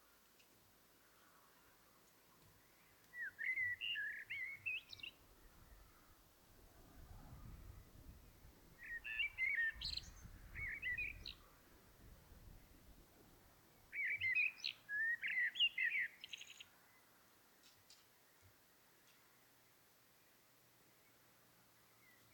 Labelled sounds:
Common Blackbird (Turdus merula)
- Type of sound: song